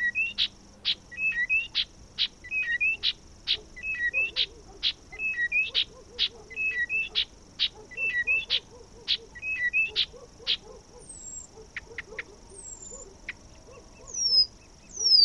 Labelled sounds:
Blyth's Reed Warbler (Acrocephalus dumetorum)
- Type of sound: song